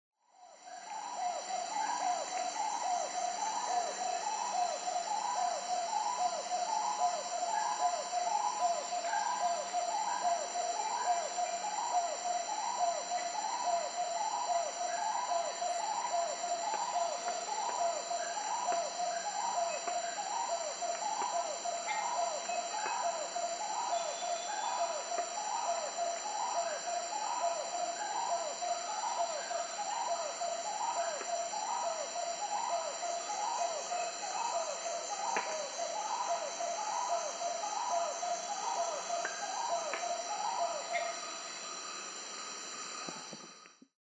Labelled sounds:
Marbled Wood Quail (Odontophorus gujanensis)
- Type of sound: song
- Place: Reserva Florestal Adolpho Ducke, Manaus, Amazonas, Brazil
- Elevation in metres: 80
- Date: 2014-07-18 18:00